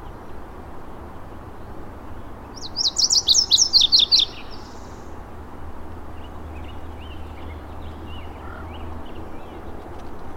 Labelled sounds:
Indigo Bunting (Passerina cyanea)
- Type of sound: song